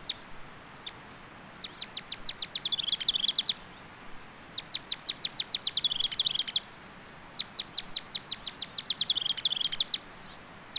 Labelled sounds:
Buff-winged Cinclodes (Cinclodes fuscus)
- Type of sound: song